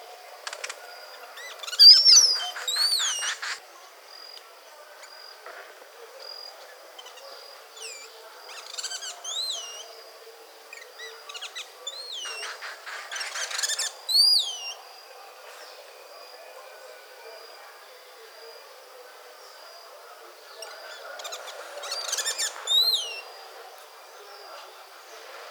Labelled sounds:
One-colored Becard (Pachyramphus homochrous)
- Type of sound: song